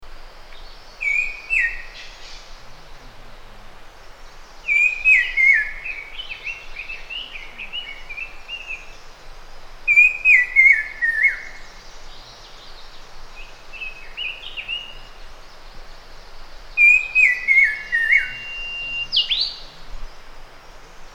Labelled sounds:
Barred Laughingthrush (Ianthocincla lunulata)
- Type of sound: song
- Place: Foping Nature Reserve, Qinling Mountains, Shaanxi, China
- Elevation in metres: 1650
- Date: 2012-05-23 09:00
- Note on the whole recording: not seen well, ID 95%. Same bird as on XC110034